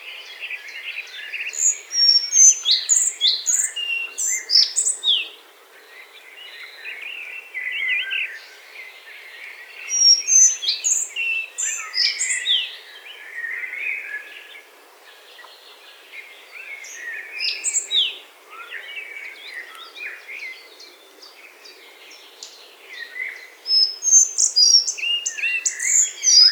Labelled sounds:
Collared Flycatcher (Ficedula albicollis)
- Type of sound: song